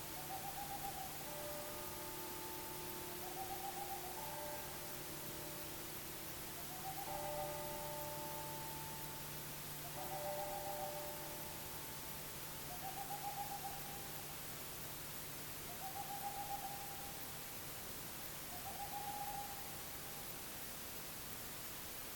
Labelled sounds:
Boreal Owl (Aegolius funereus)